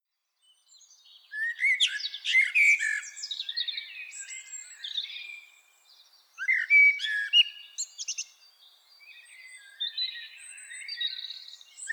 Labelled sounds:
Common Blackbird (Turdus merula)
- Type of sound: dawn song
- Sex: male
- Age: adult
- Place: Ratingen-Lintorf, Mettmann, Nordrhein-Westfalen, Germany
- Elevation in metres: 40
- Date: 2018-03-28 05:50
- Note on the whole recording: 69 - Thunesweg